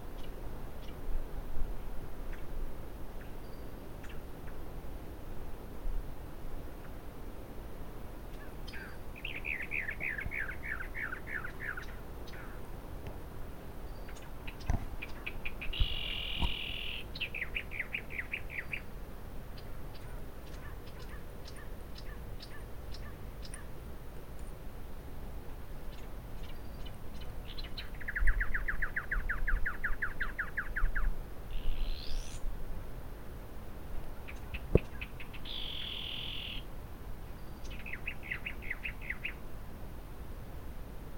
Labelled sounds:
Brown-crowned Tchagra (Tchagra australis)
- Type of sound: song